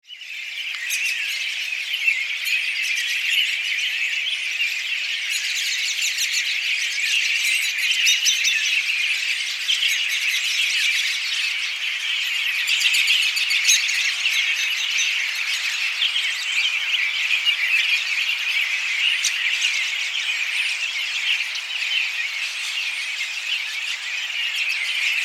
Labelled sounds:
American Robin (Turdus migratorius)
- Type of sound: call
- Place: Powderhorn Park, Minneapolis, Hennepin, Minnesota, United States
- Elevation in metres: 260
- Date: 2013-04-17 06:52
- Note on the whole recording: Songs and calls from a very large flock (up to 200 birds) feeding on Phellodendron amurense berries directly above my head in an urban park. The late spring seems to be preventing the robins from continuing their migration farther north, so they've been congregating here in huge numbers recently. Filtered low frequencies for urban noise. Recorded with internal mic of Olympus LS-10S